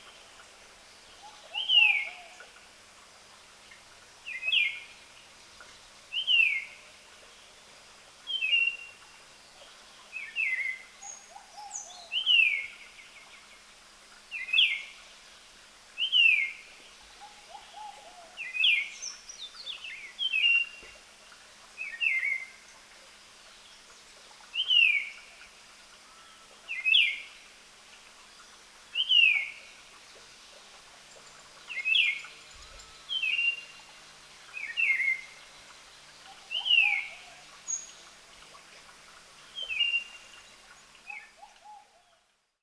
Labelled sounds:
Buff-throated Saltator (Saltator maximus)
- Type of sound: song
- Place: El Oconal, Oxapampa, Pasco, Peru
- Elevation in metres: 1600
- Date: 2018-03-05 09:30